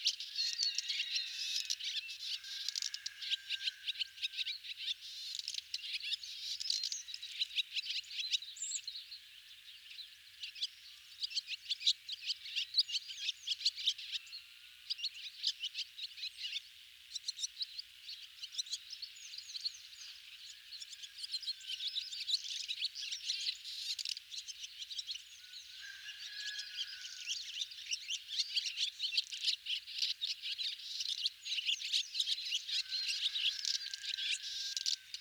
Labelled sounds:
Barn Swallow (Hirundo rustica)
- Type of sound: song